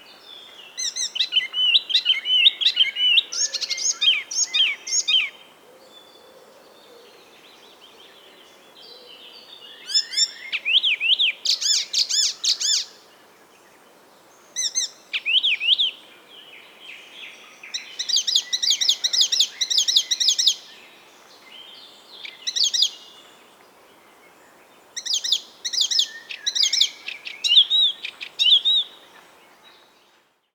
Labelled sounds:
Icterine Warbler (Hippolais icterina)
- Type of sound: song